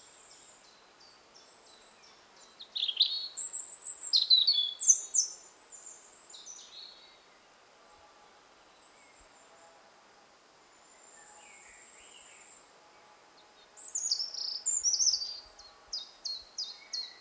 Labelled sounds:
European Robin (Erithacus rubecula)
- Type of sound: song